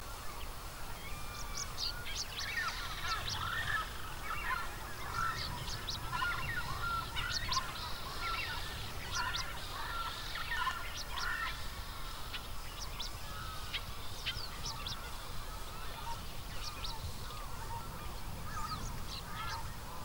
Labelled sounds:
Correndera Pipit (Anthus correndera)
- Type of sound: song
- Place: Taim area, Rio Grande do Sul, Brazil
- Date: 2005-08-07 13:00
- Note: ID certainty 90%. (Archiv. tape 381 side B track 38 seq. A)